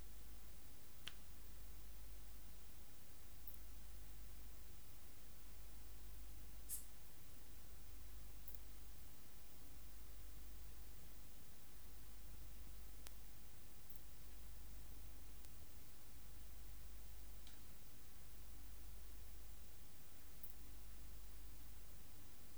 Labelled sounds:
Ornate Bright Bush-cricket (Poecilimon ornatus)
- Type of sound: female song